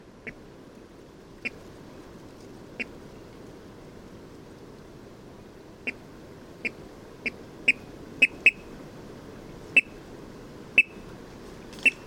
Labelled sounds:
Water Rail (Rallus aquaticus)
- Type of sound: call
- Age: adult
- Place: Kvallåkragölen, Karlshamn Municipality, Blekinge län, Sweden
- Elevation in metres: 30
- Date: 2023-03-28 13:25